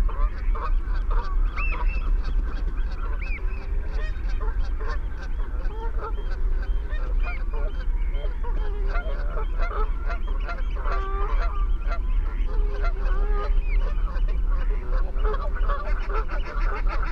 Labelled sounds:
Canada Goose (Branta canadensis)
- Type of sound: call